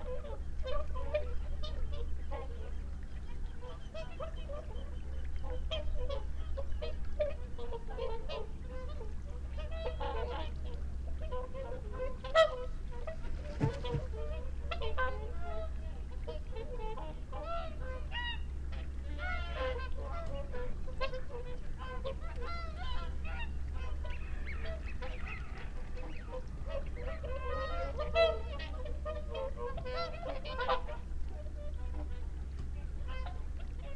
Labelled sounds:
Whooper Swan (Cygnus cygnus)